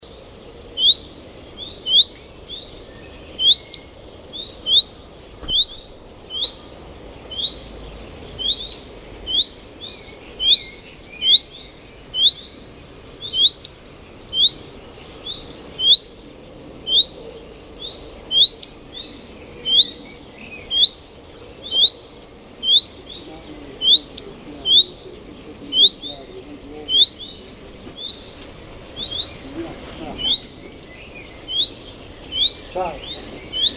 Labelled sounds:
Common Redstart (Phoenicurus phoenicurus)
- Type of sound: alarm call
- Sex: female
- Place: Palazzolo sull'Oglio, Provincia di Brescia, Lombardia, Italy
- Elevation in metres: 180
- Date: 2016-05-27 14:45
- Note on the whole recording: Near a nest box containing within 3 young. In the background a likely male